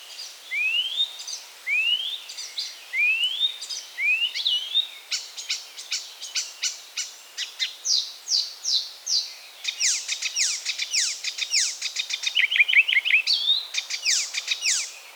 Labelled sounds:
Icterine Warbler (Hippolais icterina)
- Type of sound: imitation, song, mimicry/imitation
- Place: Landkreis Vorpommern-Greifswald (near Greifswald), Mecklenburg-Vorpommern, Germany
- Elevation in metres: 20
- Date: 2021-06-06 08:00